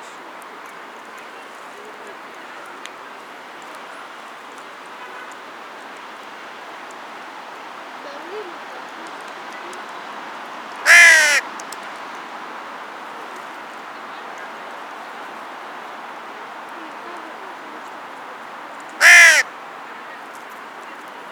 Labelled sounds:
Carrion Crow (Corvus corone)
- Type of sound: begging call